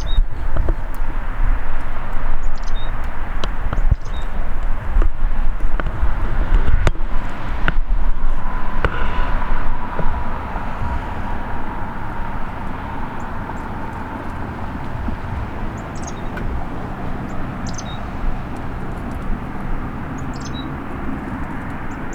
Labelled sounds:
Black-capped Chickadee (Poecile atricapillus)